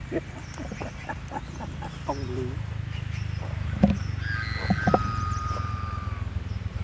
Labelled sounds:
White-shouldered Ibis (Pseudibis davisoni)
- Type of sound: call
- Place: Pring Thum (near Tmat Paeuy), Choam Ksant, Preah Vihear Province, Cambodia
- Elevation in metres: 70
- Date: 2024-03-04 09:00